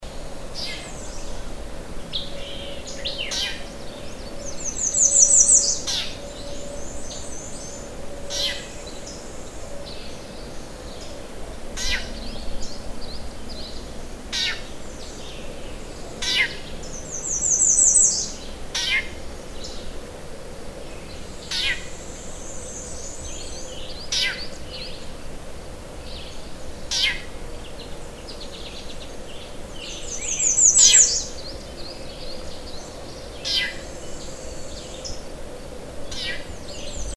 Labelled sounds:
Yellow-breasted Chat (Icteria virens)
- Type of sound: call
- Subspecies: virens
- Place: Cross Mountain, Norris, Tenessee, United States
- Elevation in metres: 1000
- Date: 2011-06-01